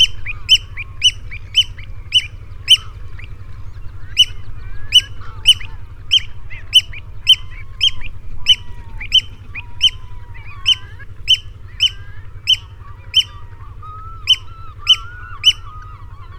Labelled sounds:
Pied Avocet (Recurvirostra avosetta)